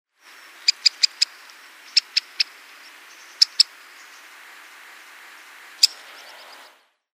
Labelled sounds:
Red-necked Phalarope (Phalaropus lobatus)
- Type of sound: call
- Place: Polder R, Petten, Netherlands
- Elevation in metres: 1
- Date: 2012-09-23 10:00